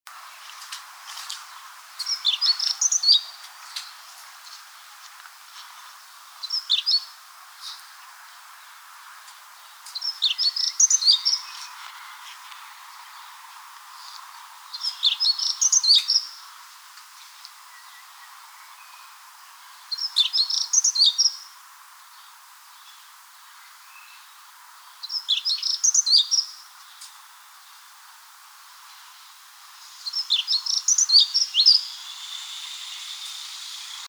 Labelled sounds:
Dunnock (Prunella modularis)
- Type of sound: song
- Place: Arrondissement d'Évry (near Corbeil-Essonnes), Essonne, Île-de-France, France
- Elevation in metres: 80
- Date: 2022-05-22 20:00